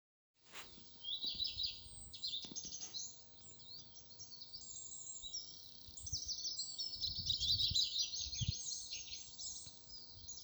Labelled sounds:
Common Redstart (Phoenicurus phoenicurus)
- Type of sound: song
- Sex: male
- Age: adult
- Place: Great Britain (near Aberbeeg), Blaenau Gwent, Wales, United Kingdom
- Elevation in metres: 320
- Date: 2020-04-20 07:50